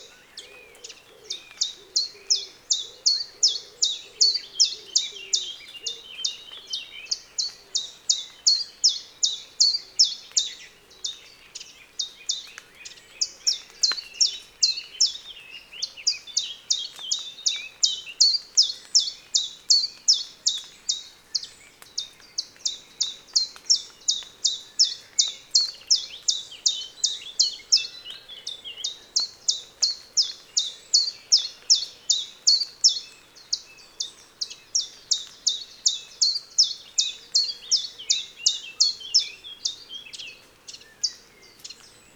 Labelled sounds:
Common Chiffchaff (Phylloscopus collybita)